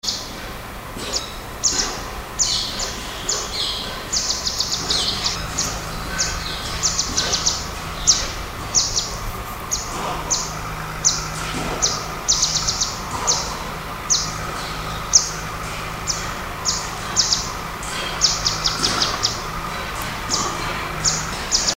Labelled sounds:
Grey Wagtail (Motacilla cinerea)
- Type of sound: call
- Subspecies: cinerea
- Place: Jim Corbett National Park, Uttarkhand, India
- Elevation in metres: 600
- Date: 2011-03-03